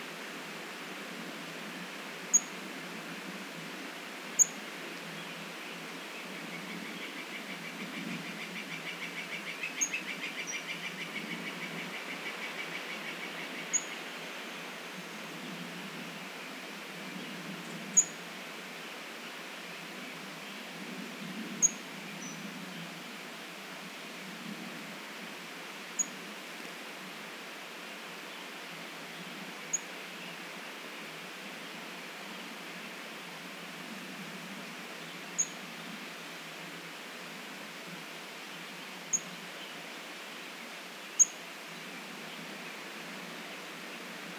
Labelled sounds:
Cordilleran Flycatcher (Empidonax occidentalis)
- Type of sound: call